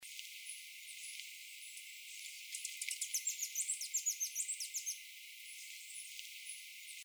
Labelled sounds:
Tyrian Metaltail (Metallura tyrianthina)
- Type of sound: song
- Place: Planada de las Diglossas, Colombia
- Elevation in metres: 2000
- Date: 2021-12-02 10:30